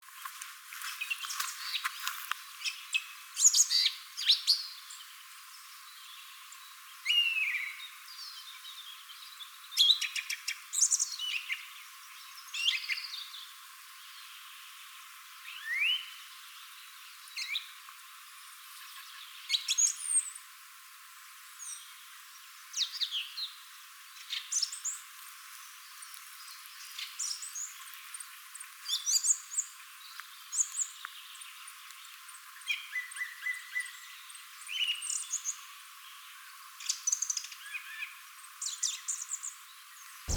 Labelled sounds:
Song Thrush (Turdus philomelos)
- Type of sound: song
- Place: Urzhumskoye lesnichestvo, Zvenigovsky District, Mari El Republic, Russian Federation
- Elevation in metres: 70
- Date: 2014-04-19 10:00